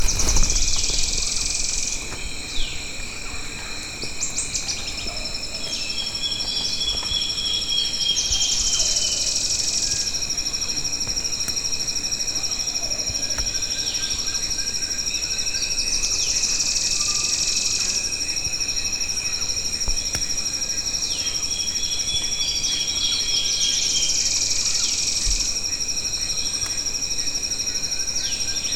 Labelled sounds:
Chestnut-shouldered Antwren (Euchrepomis humeralis)
- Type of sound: song
- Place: Los Indios, Pando, BO, Bolivia
- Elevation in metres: 150
- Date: 2005-10-10 08:00
- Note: track T126. Habitat: Tall riverine forest. Weather: Clear, humid. Perch height: 25m. Distance to observer: 15m. Id-ed by: sight. Sex of main vocalizer: M. Number vocalizing: 1